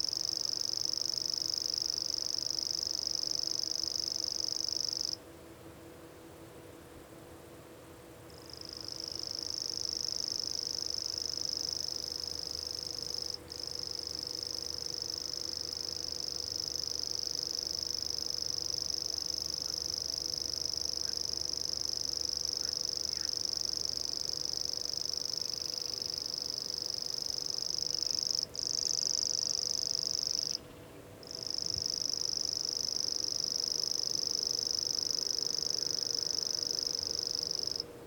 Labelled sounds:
Common Grasshopper Warbler (Locustella naevia)
- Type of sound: song